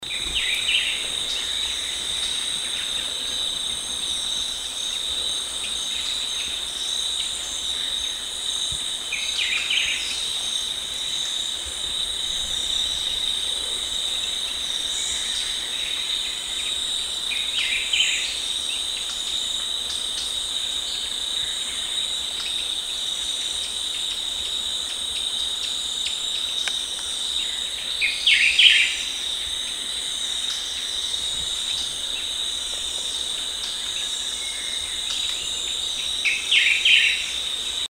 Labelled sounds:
Red-tailed Greenbul (Criniger calurus)
- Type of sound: song
- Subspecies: calurus
- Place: Korup National Park, Cameroon
- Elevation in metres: 100
- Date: 2012-03-29